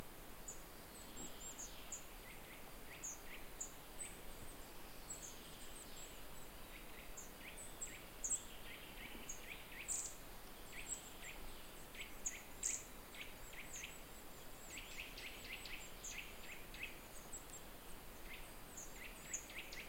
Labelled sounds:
Eurasian Nuthatch (Sitta europaea)
- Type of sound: call
- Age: adult, juvenile
- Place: Medno, Brescki rajon, Brest Region, Belarus
- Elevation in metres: 160
- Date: 2021-06-01 09:15
- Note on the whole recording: Adult bird with juveniles